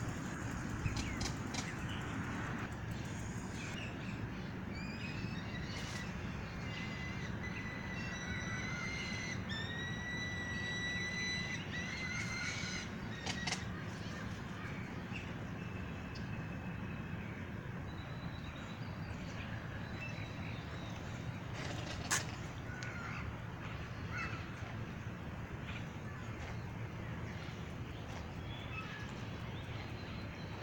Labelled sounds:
Crested Caracara (Caracara plancus)
- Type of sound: song
- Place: Costa del Este, near Panama City, Panama
- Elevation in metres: 0
- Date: 2018-08-05 07:10
- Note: Two adult Crested Caracaras perched in a palm. Recording includes two song types: one at 0:00, 0:12, and 0:20 and the other starting at 0:04. They flew away starting at 0:24. Recorded with my cell phone